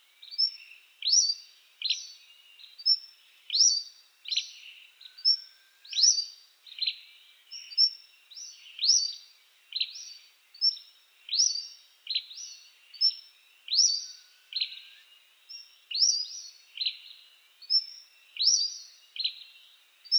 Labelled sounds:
Cordilleran Flycatcher (Empidonax occidentalis)
- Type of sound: dawn song